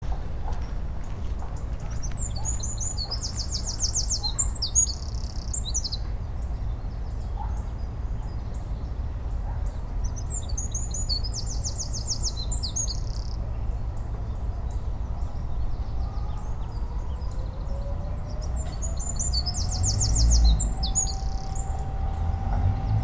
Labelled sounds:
Eurasian Wren (Troglodytes troglodytes)
- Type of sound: song
- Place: Rennes, Ille-et-Vilaine, Brittany, France
- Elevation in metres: 50
- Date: 2013-03-18 08:27
- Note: Didn't see the bird. The species is inferred from the recording. Recorded direct to MP3 with Edirol R09, no postprocessing (just split-without-decoding using mp3splt)